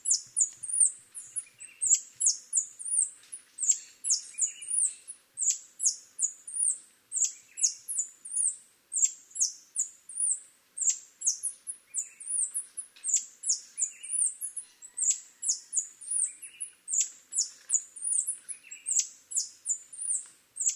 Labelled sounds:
Perija Brushfinch (Arremon perijanus)
- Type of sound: song